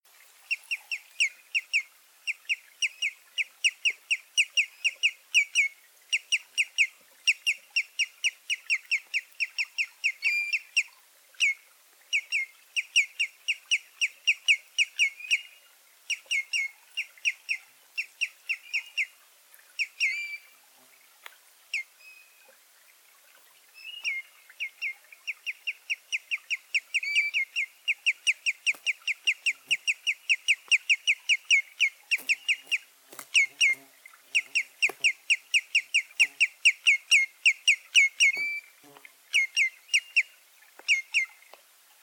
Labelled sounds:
Common Greenshank (Tringa nebularia)
- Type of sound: alarm call
- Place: Lierne, Trøndelag, Norway
- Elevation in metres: 550
- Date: 2019-07-04 16:30